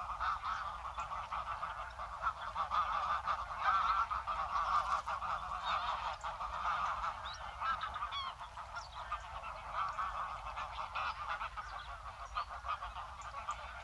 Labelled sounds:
Greylag Goose (Anser anser)